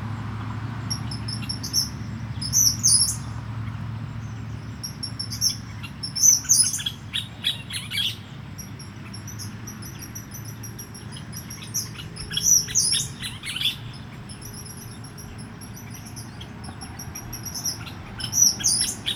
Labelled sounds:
Eastern Kingbird (Tyrannus tyrannus)